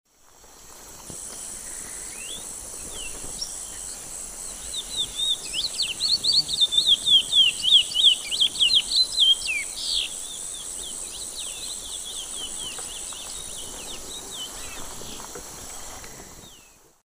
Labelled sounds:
Chestnut-bellied Seed Finch (Sporophila angolensis)
- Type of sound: song
- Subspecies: torrida
- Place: Napo: Río Hollín 17 road km NE Archidona, Ecuador
- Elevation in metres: 750